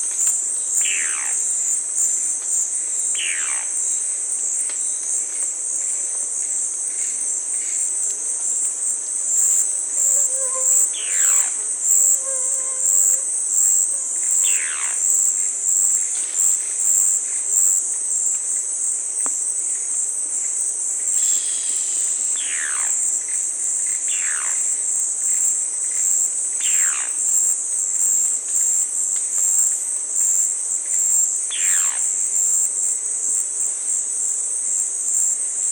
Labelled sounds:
Reddish-winged Bare-eye (Phlegopsis erythroptera)